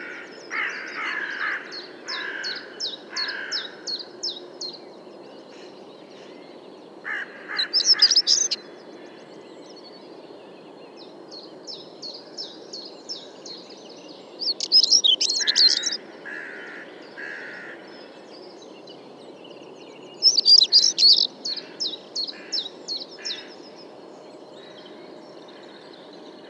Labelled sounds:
European Stonechat (Saxicola rubicola)